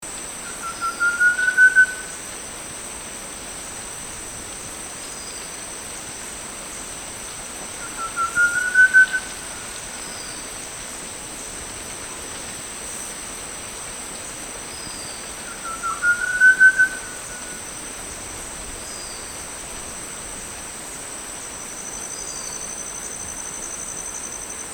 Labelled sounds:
Thicket Antpitta (Hylopezus dives)
- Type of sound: song
- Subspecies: barbacoae
- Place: Bahia Solano to El Valle Road, Bahia Solano, Choco, Colombia
- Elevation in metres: 70
- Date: 2013-06-14 10:16
- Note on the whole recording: Song from an unseen bird, another one is barely audible in the background